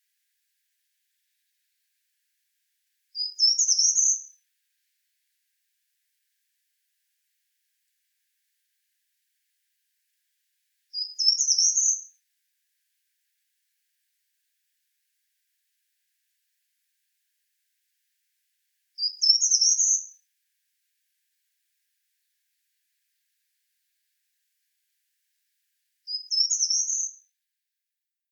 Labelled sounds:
Short-toed Treecreeper (Certhia brachydactyla)
- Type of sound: song